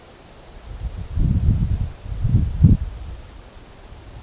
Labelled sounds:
Song Thrush (Turdus philomelos)
- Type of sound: nocturnal flight call
- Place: Blebocraigs, Fife, Scotland, United Kingdom
- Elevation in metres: 130
- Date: 2022-03-15 23:36